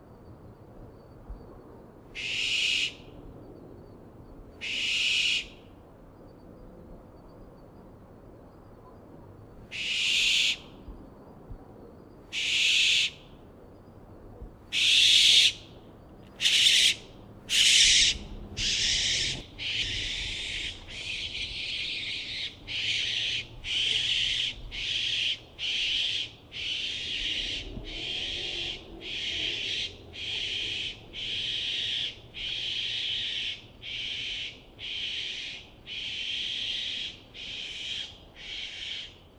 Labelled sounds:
Australian Masked Owl (Tyto novaehollandiae)